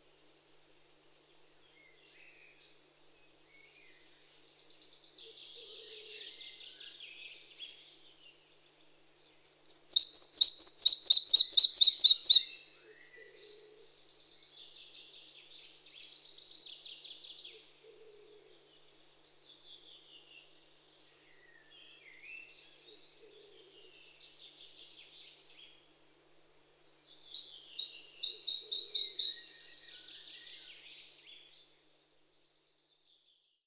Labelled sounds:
Red-breasted Flycatcher (Ficedula parva)
- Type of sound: song